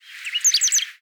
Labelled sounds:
Shiny Cowbird (Molothrus bonariensis)
- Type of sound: call
- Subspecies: bonariensis
- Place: Quebrada Carmelo Soria -- Canal El Carmen, Santiago, Región Metropolitana, Chile
- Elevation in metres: 600
- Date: 2017-10-21 08:30
- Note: Perched. The male inflated his breast and sang this call